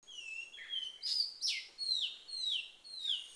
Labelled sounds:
Montserrat Oriole (Icterus oberi)
- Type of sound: song
- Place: South Soufriere Hills, Montserrat, United Kingdom
- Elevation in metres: 550
- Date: 2012-04-25 13:45
- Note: Local breeder